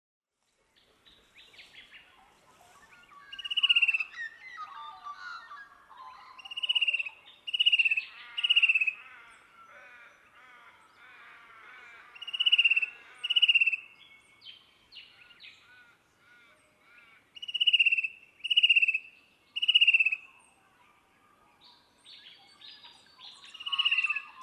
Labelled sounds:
Fan-tailed Cuckoo (Cacomantis flabelliformis)
- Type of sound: song
- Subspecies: flabelliformis
- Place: Goldie, Macedon Ranges Shire, Victoria, Australia
- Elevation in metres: 550
- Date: 2020-09-17 08:30